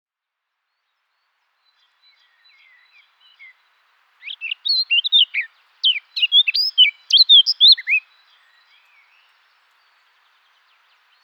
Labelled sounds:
Eurasian Blackcap (Sylvia atricapilla)
- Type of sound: song
- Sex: male
- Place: Val-Maravel, Drome, Rhone-Alpes, France
- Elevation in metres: 850
- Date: 2013-04-27 08:30